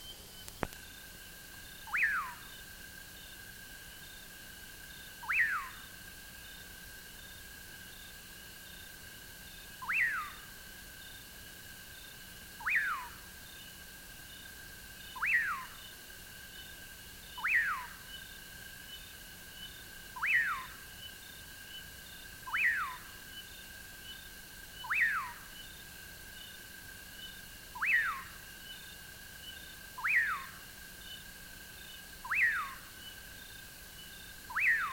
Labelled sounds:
Pauraque (Nyctidromus albicollis)
- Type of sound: song
- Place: Parque Regional Barbas-Bremen, Filandia, Quindio. Sector Barbas, Colombia
- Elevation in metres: 1800
- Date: 2009-06-16 20:50
- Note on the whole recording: Ref: PNR Barbas 004B 0903. Borde de bosque. Bosque montano bajo. Vocalización Natural. Grabaciones realizadas junto con Pedro Jose Cardona Camacho